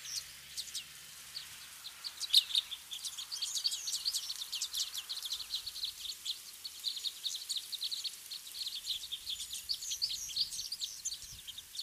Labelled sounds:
Red Crossbill (Loxia curvirostra)